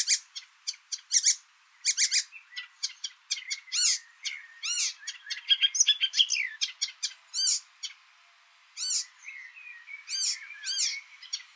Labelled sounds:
Icterine Warbler (Hippolais icterina)
- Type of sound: song